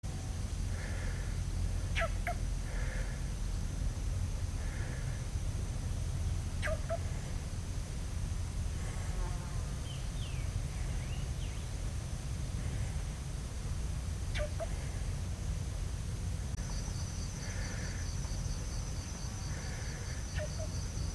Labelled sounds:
Philippine Coucal (Centropus viridis)
- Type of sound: call, song
- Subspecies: mindorensis
- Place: Puerto Galera, Oriental Mindoro, MIMAROPA, Philippines
- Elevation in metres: 340
- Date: 2016-10-25 07:00